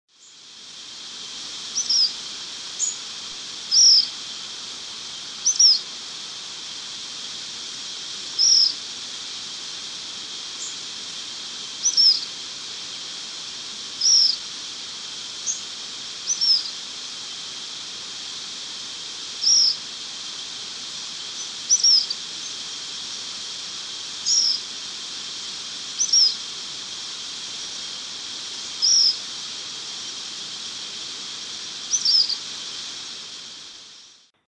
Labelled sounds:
Black Phoebe (Sayornis nigricans)
- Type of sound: song
- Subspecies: angustirostris
- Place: Pichincha: Reserva Maquipucuna, Ecuador
- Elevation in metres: 1300